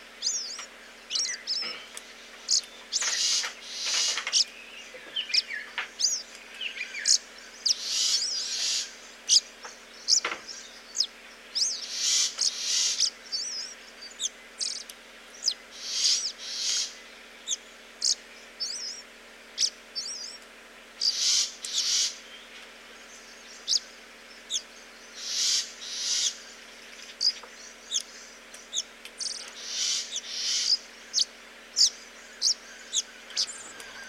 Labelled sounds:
Island Thrush (Turdus poliocephalus)
- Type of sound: call